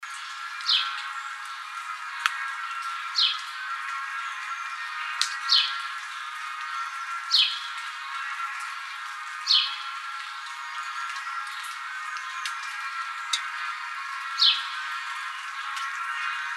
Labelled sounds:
House Sparrow (Passer domesticus)
- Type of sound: song
- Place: Augsburg, Vogelmauer 13, Germany
- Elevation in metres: 480
- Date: 2015-04-05
- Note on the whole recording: in neighbours garden -- sound was trapped